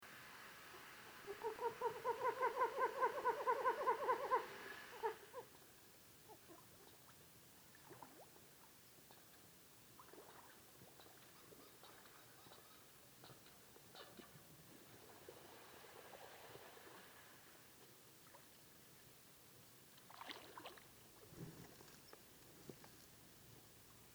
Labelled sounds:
Pied-billed Grebe (Podilymbus podiceps)
- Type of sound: extra-pair interaction calls, pair interaction calls
- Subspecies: podiceps
- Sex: female, male
- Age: adult
- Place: San Bernardino National Wildlife Refuge, Cochise County, Arizona, United States
- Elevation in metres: 1100
- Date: 2020-12-09 12:32
- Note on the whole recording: complicated situation, with apparently two pairs now with territories, dividing up the main cattail bed, and at least four more birds on the rest of the pond, wanting in; so some vocalization are intra-pair, and some competitive with aspiring birds; after 3:18, two pairs vocalizing, perhaps internal; after 3:40, alarm calls from one pair, then calls and song from another pair in the background, with more from two other birds off to the side; after 5:06, two bird vocal interaction; after 5:21, some interaction calls